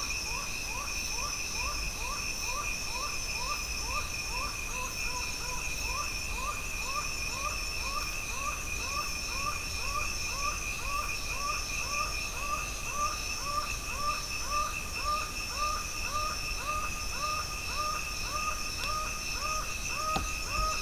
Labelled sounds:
Laughing Falcon (Herpetotheres cachinnans)
- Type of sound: song